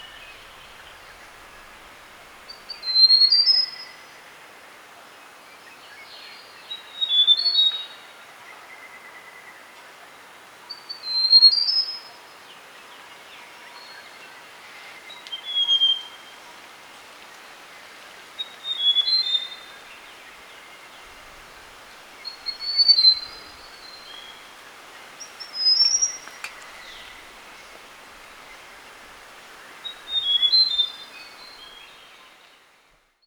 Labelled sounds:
Mountain Tailorbird (Phyllergates cucullatus)
- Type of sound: song